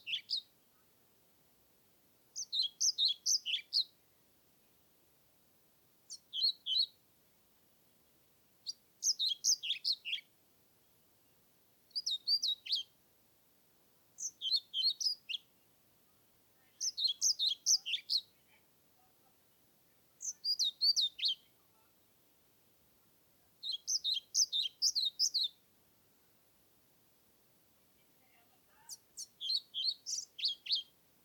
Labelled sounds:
European Pied Flycatcher (Ficedula hypoleuca)
- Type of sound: song